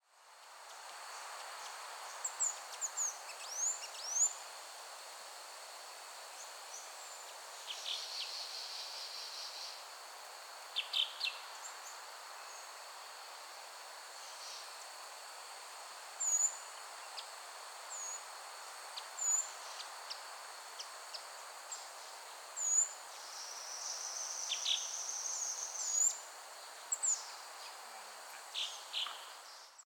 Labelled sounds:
Small Minivet (Pericrocotus cinnamomeus)
- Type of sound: call
- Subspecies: sacerdos
- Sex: male
- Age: adult
- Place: Kirirom National Park (near Traeng Trayueng), Phnom Sruoch, Kampong Speu Province, Cambodia
- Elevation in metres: 650
- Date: 2023-09-17 09:30